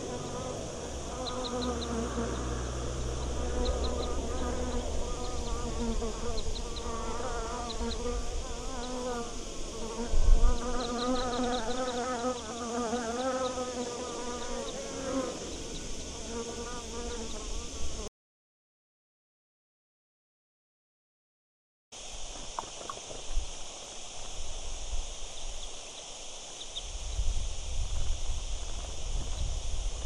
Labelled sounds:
Red Crossbill (Loxia curvirostra)